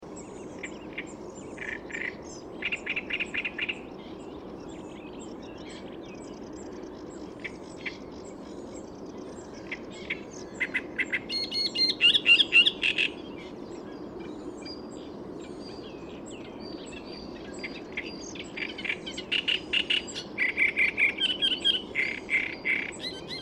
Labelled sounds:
Great Reed Warbler (Acrocephalus arundinaceus)
- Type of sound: song
- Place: South Cambridgeshire District (near Fen Drayton), Cambridgeshire, England, United Kingdom
- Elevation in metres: 10
- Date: 2018-06-25 05:30